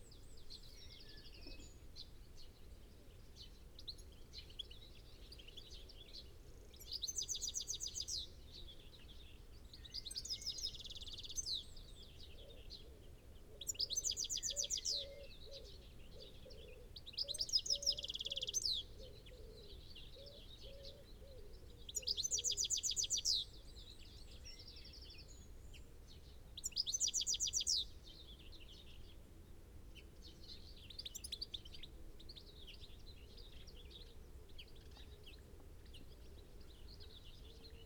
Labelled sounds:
European Goldfinch (Carduelis carduelis)